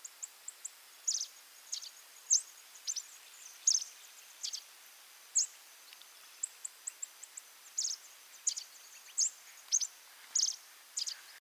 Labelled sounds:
Botteri's Sparrow (Peucaea botterii)
- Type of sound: song